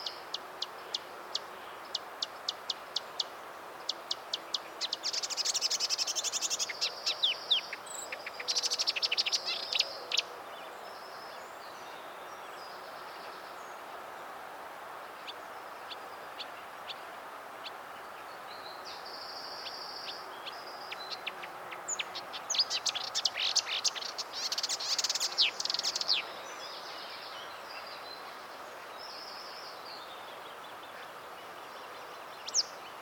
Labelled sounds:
Marsh Warbler (Acrocephalus palustris)
- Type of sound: song